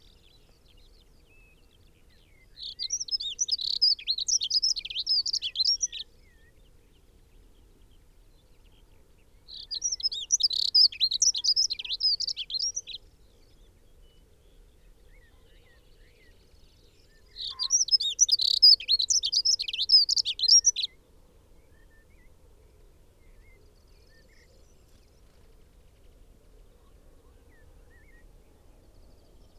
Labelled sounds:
Dunnock (Prunella modularis)
- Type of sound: song
- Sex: male
- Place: Ryedale District (near Helperthorpe), North Yorkshire, England, United Kingdom
- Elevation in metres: 80
- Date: 2014-04-15 06:15
- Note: Dunnock song ... not filtered ... parabolic